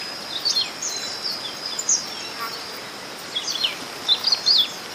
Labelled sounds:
Black-throated Saltator (Saltatricula atricollis)
- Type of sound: duet, song
- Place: Euclides da Cunha, Bahia, Brazil
- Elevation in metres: 550
- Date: 2022-01-09 10:08